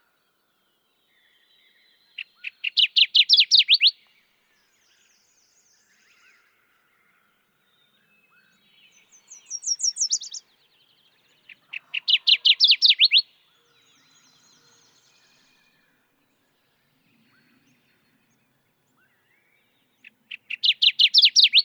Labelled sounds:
Kirtland's Warbler (Setophaga kirtlandii)
- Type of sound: song